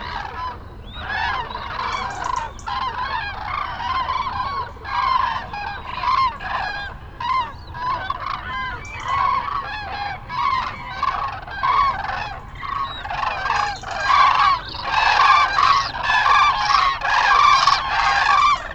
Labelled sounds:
Common Crane (Grus grus)
- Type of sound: flight call